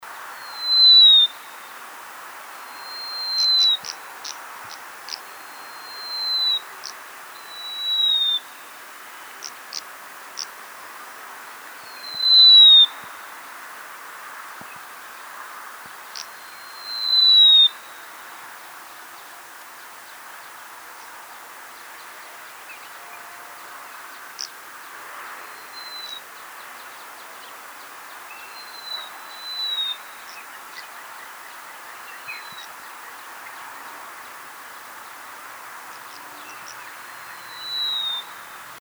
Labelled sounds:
Cinnamon-breasted Warbler (Euryptila subcinnamomea)
- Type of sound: song
- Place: Springbok (watertank trail), Northern Cape, South Africa
- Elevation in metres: 1000
- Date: 2017-09-13